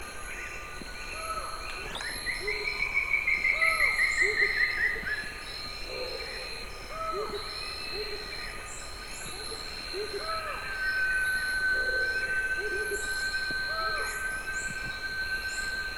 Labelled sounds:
Collared Forest Falcon (Micrastur semitorquatus)
- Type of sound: song
- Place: Lower Rio Caura area, Bolivar, Venezuela
- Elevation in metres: 50
- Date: 1997-03-26 05:15
- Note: ID certainty 100%. (Archiv. tape 55 side A track 9 seq. A)